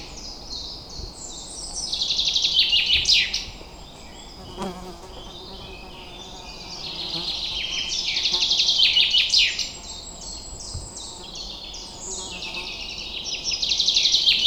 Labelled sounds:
Common Chaffinch (Fringilla coelebs)
- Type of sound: song